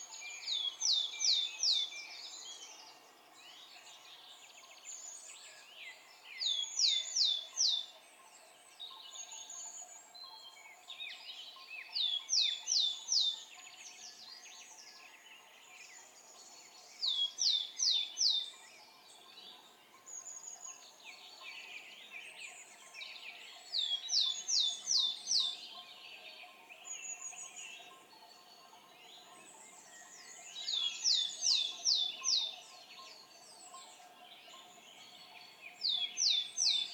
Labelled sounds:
Willow Tit (Poecile montanus)
- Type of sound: song